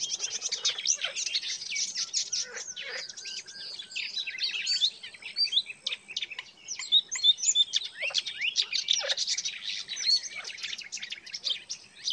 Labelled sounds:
Marsh Warbler (Acrocephalus palustris)